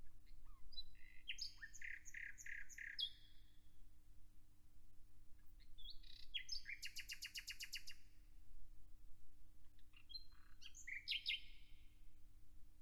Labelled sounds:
Common Nightingale (Luscinia megarhynchos)
- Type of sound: song